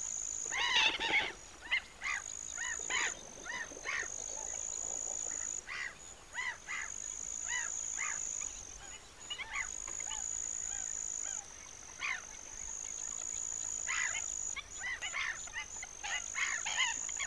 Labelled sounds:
Black-winged Stilt (Himantopus himantopus)